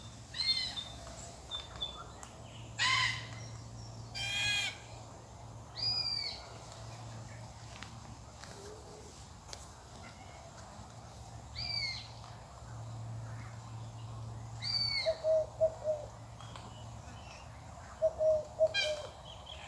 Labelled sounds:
Red-tailed Black Cockatoo (Calyptorhynchus banksii)
- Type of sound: call
- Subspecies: banksii
- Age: adult, juvenile
- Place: Moth Block (Casuarina Coastal Reserve Land Care Group) (near Tiwi), Darwin Municipality, Northern Territory, Australia
- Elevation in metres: 10
- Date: 2021-11-17 07:41
- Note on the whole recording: calls made from about 4 birds feeding in fruiting tree; the very high-pitched calls (as at 0:06, 0:11, 0:14) I am unfamiliar with, and not entirely sure if they are from the cockatoos